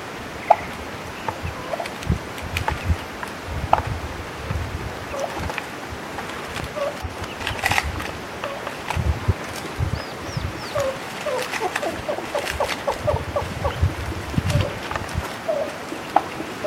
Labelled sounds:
Wild Turkey (Meleagris gallopavo)